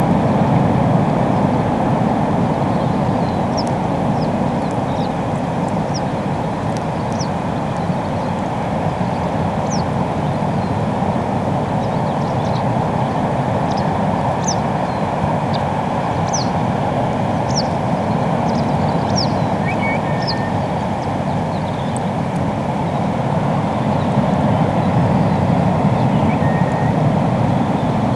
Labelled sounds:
Western Yellow Wagtail (Motacilla flava)
- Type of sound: flight call
- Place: Ireland (near Ballyvoge), Cork, County Cork, Ireland
- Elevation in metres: 50
- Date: 2021-09-13 07:30